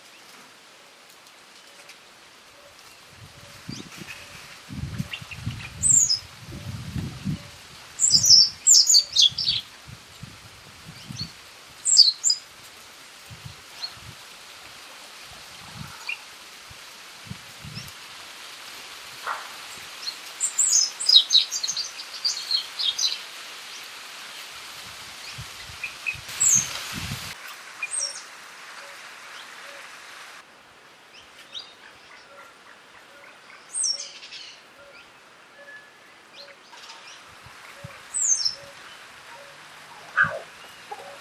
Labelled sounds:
Shiny Cowbird (Molothrus bonariensis)
- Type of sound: song